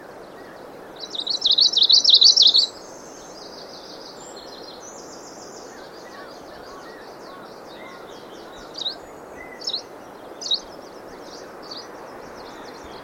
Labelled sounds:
Greenish Warbler (Phylloscopus trochiloides)
- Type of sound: call, song
- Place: Gaodianzi, Rilong, Sichuan, China
- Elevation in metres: 3500
- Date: 2015-06-07 08:00